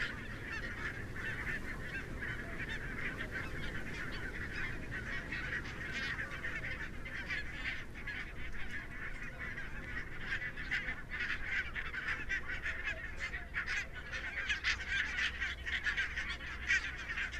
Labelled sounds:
Barnacle Goose (Branta leucopsis)